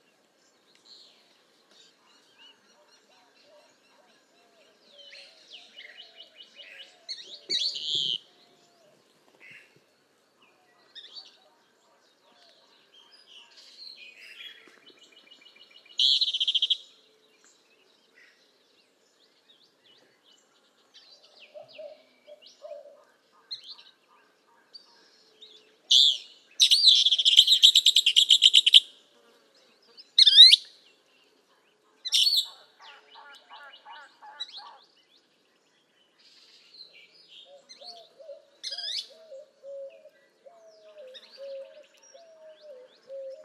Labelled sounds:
Thick-billed Kingbird (Tyrannus crassirostris)
- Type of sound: call